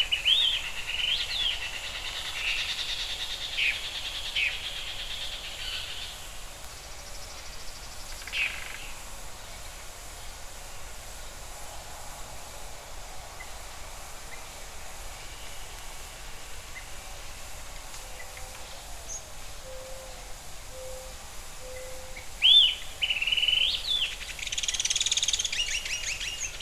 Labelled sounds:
Pileated Flycatcher (Xenotriccus mexicanus)
- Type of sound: song